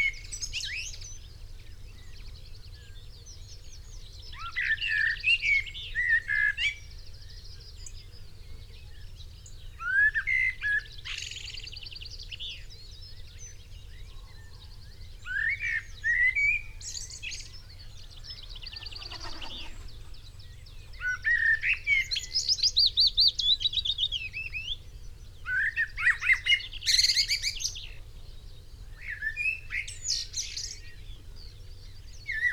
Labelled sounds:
Common Blackbird (Turdus merula)